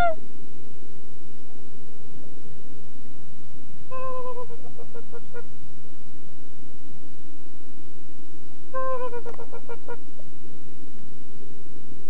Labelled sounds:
Whooper Swan (Cygnus cygnus)
- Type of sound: call